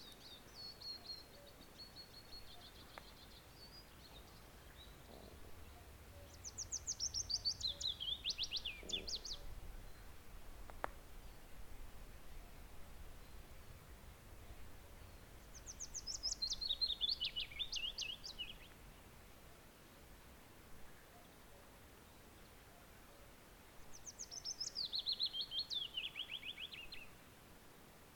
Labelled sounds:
Willow Warbler (Phylloscopus trochilus)
- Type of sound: song